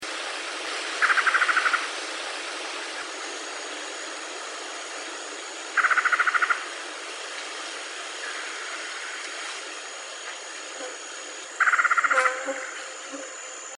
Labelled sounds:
Planalto Slaty Antshrike (Thamnophilus pelzelni)
- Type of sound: song
- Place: Fazenda Marruá, Barra do Ouro, Tocantins, Brazil
- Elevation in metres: 220
- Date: 2009-05-23 10:00